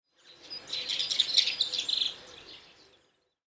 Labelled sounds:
Alpine Accentor (Prunella collaris)
- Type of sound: flight call
- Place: Cordes-sur-Ciel, Tarn, Occitanie, France
- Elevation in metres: 280
- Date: 2023-03-12 10:00